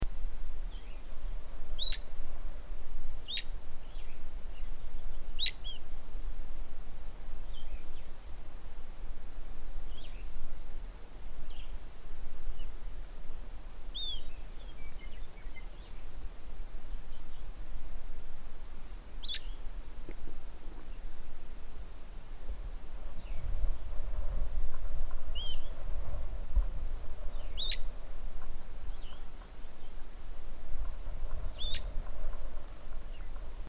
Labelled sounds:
American Grey Flycatcher (Empidonax wrightii)
- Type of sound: call
- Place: Plateau S of Paradox Valley, Montrose County, Colorado, United States
- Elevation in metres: 1900
- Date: 2014-05-23 12:31
- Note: Soft calls from bird in pinyon-juniper woodland, 13m from mic. Wind noise below 100 Hz filtered